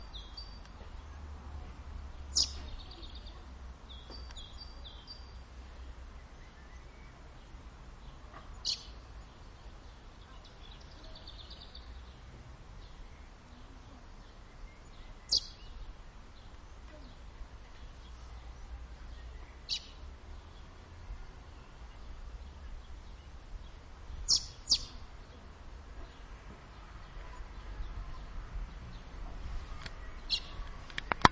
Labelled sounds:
Common Blackbird (Turdus merula)
- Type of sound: begging call
- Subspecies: merula
- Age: nestling
- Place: Gmina Kęty (near Kęty), Powiat oświęcimski, Małopolskie, Poland
- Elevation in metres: 280
- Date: 2021-04-30 13:20
- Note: fledgling, first one this year